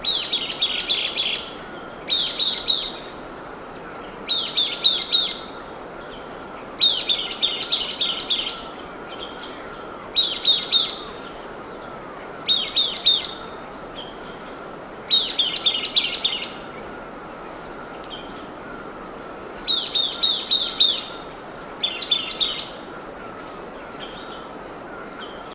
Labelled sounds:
Sultan Tit (Melanochlora sultanea)
- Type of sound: song